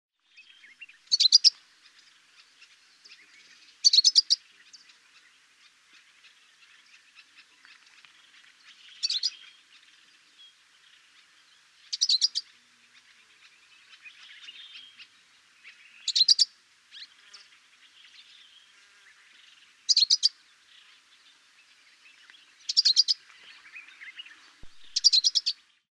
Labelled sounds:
Shining Sunbird (Cinnyris habessinicus)
- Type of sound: song
- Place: Bilen Lodge area, Ethiopia
- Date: 2015-12-07 8:00